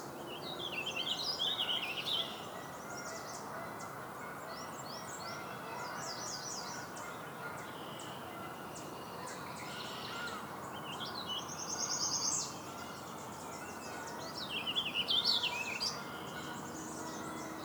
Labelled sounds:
American Redstart (Setophaga ruticilla)
- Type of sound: song